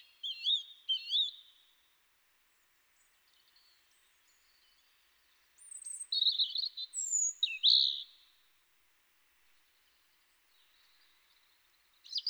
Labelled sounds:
European Robin (Erithacus rubecula)